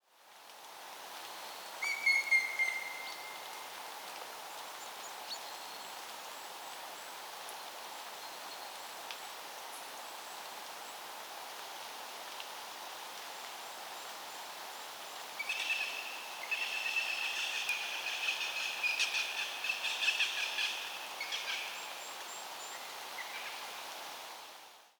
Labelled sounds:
Grey-headed Woodpecker (Picus canus)
- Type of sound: alarm call, song
- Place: Supsi, Põhja-Sakala Rural Municipality, Viljandi maakond, Estonia
- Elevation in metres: 70
- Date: 2023-09-25 16:30